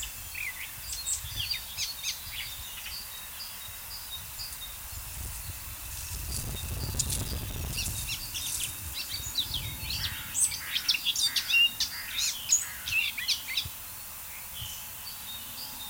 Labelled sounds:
Eurasian Blackcap (Sylvia atricapilla)
- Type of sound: subsong